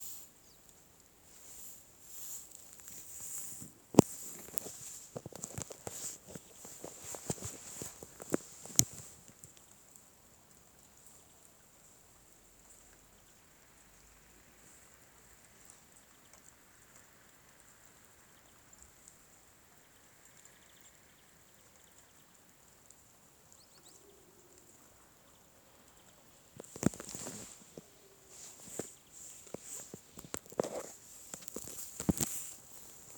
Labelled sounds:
European Greenfinch (Chloris chloris)
- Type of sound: call
- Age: adult
- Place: Gmina Kęty (near Kęty), Powiat oświęcimski, Małopolskie, Poland
- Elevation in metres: 280
- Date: 2023-12-09 15:14
- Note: Big flock